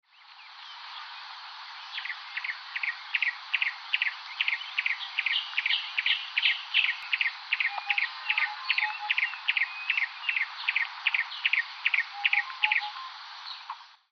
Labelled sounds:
Yellow-breasted Apalis (Apalis flavida)
- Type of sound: song
- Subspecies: pugnax
- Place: Del Monte Estate (south), Thika, Kenya
- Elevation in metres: 1350
- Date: 2014-11-11 11:10